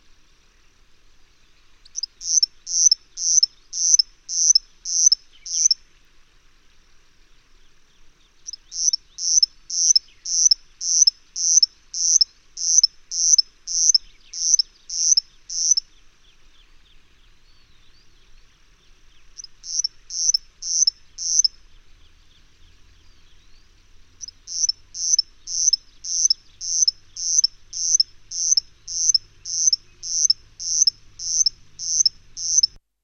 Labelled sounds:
Russet Bush Warbler (Locustella mandelli)
- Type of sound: song